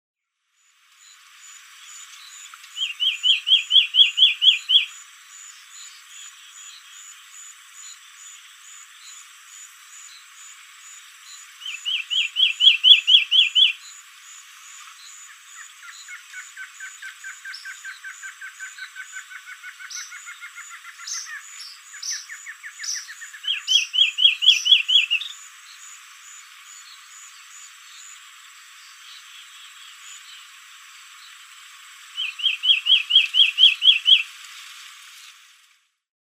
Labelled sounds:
Ashy-headed Greenlet (Hylophilus pectoralis)
- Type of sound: song
- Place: Panato - Awala-Yalimapo, French Guiana
- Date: 2010-05-01 06:43